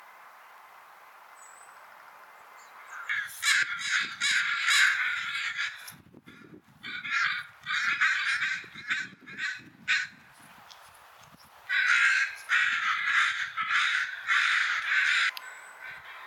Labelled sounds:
American Crow (Corvus brachyrhynchos)
- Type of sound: call
- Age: adult
- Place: Swan Lake, Victoria, Vancouver Island, BC, Canada
- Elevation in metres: 10
- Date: 2021-12-23 11:30
- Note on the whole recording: Calls with hoarse voices from a group of 35 individuals perched in four or five nearby tall evergreen trees on eastern side of Swan Lake